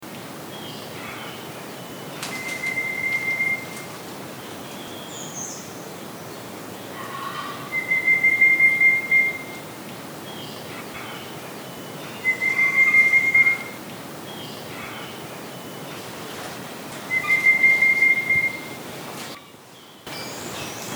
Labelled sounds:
Ashy Robin (Heteromyias albispecularis)
- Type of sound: song
- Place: Arfak Mountain Trek, near Mokwan Village, West Papua >1800m (approx), Indonesia
- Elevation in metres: 2400
- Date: 2013-08-05 17:41